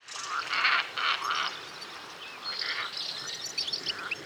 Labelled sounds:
Glossy Ibis (Plegadis falcinellus)
- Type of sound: song
- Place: Rogliano, Haute-Corse, Corse, France
- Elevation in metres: 0
- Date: 2023-05-03 09:00